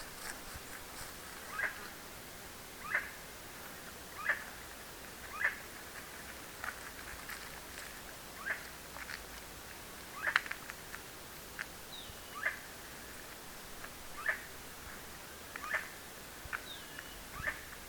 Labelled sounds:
Colombian Chachalaca (Ortalis columbiana)
- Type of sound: call